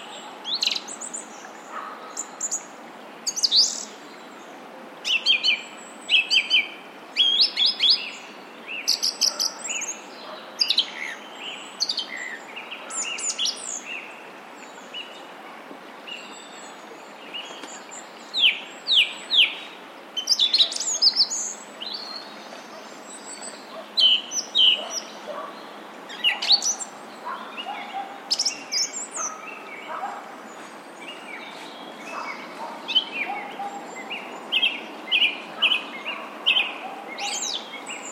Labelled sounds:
Song Thrush (Turdus philomelos)
- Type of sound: song